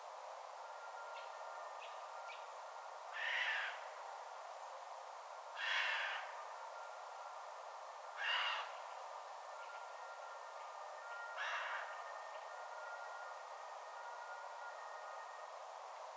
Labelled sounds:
Eurasian Jay (Garrulus glandarius)
- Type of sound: call
- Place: Stadtwald Augsburg, WEST OF LANGES GERÄUMT, Germany
- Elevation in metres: 500
- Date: 2015-08-14 06:00
- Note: im mixed forest -- sound was tarpped